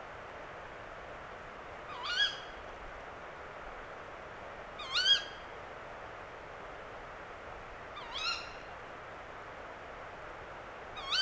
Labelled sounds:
Tawny Owl (Strix aluco)
- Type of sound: song